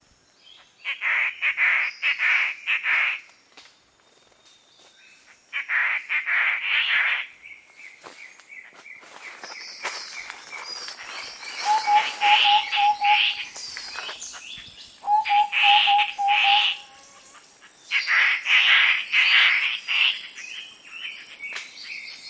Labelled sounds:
Fluffy-backed Tit-Babbler (Macronus ptilosus)
- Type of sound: call, song
- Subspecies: reclusus
- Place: Tuanan research station, Indonesia
- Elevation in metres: 2
- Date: 2009-11-12